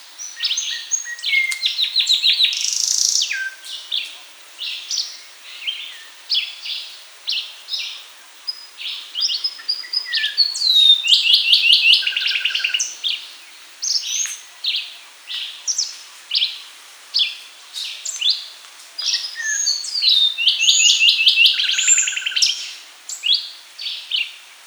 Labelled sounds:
Banded Wren (Thryophilus pleurostictus)
- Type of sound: song
- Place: Parque Deininger, La Libertad, El Salvador
- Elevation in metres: 50
- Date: 2018-05-09 08:30